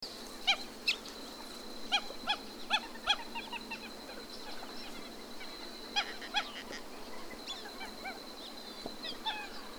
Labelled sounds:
White-backed Stilt (Himantopus melanurus)
- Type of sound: song
- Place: Conchas, Conchas, São Paulo, Brazil
- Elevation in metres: 500
- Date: 2016-12-16 06:00
- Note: FCF01859 - Fonoteca Casa da Floresta